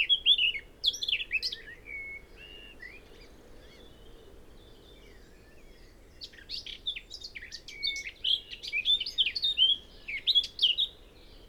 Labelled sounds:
Eurasian Blackcap (Sylvia atricapilla)